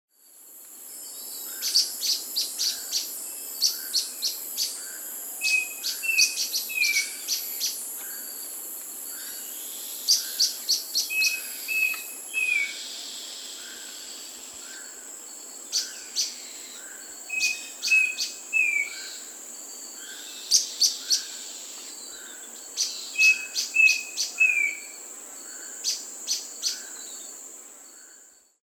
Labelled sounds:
Spotted Antbird (Hylophylax naevioides)
- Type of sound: call
- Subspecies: naevioides
- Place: Esmeraldas: Playa de Oro, village and vicinity, Río Santiago, Ecuador
- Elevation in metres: 60
- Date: 1997-03-12
- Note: Moore et al. 2013: Bird Sounds of Ecuador DVD 2 males in territorial dispute